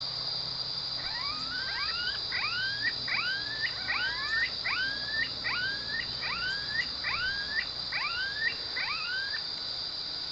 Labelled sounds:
Smooth-billed Ani (Crotophaga ani)
- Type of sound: call, song
- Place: Bolívar, Barinas, Venezuela
- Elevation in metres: 800
- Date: 2011-03-01 12:00